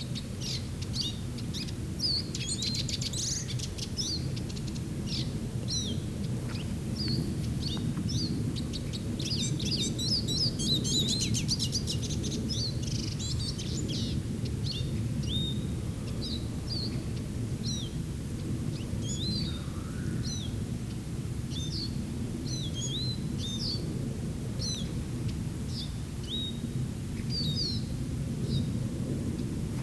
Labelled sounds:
Eurasian Siskin (Spinus spinus)